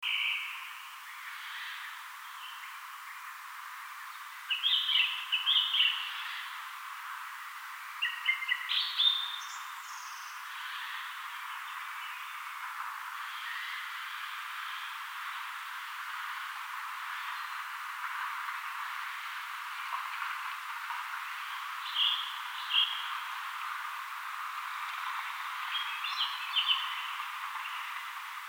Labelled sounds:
Song Thrush (Turdus philomelos)
- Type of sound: call, song
- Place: Fischach (near Augsburg), Schwaben, Bayern, Germany
- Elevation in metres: 500
- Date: 2016-06-16 14:00
- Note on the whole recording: "& baby Robin" -- in a young beech wood (in mixed forest) -- sound was trapped .(hab.AA) -- the bird high pitched is " begging calls of a baby Robin fed by an adult ": at 0:44-2:00+2:36-3:20+5:43 ..also listen here: XC334774 & XC334778 -- the main ST: also at 0:31+3:23+4:40 ...vielen dank an 'katha u. max', die meinen recorder vorort brachten! DEAR CEDRIC FOR YOU: 1:05, 1:41, and specialy 1:53, 2:01